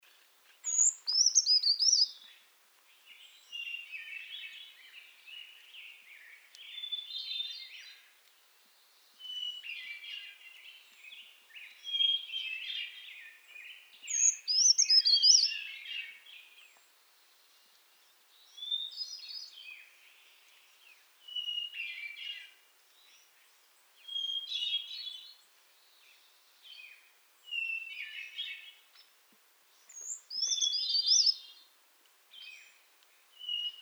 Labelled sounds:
Brown Creeper (Certhia americana)
- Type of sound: song
- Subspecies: albescens
- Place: Rucker Canyon, Chiricahua Mountains, United States
- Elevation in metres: 1800
- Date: 2016-05-29 05:55
- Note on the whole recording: interval altered after 2:32; singing from fairly low in oaks and pines, on the move while foraging